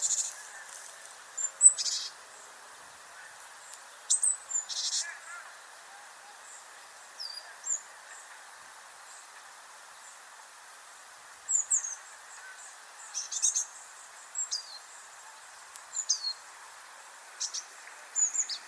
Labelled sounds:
Great Tit (Parus major)
- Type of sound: call
- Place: Estuário do Âncora, Caminha, Viana do Castelo, Portugal
- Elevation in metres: 0
- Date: 2022-09-03 11:08